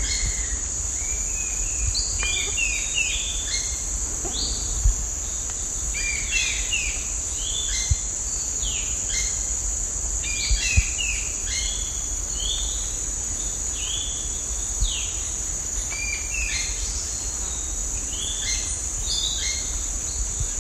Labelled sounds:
Peruvian Warbling Antbird (Hypocnemis peruviana)
- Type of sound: song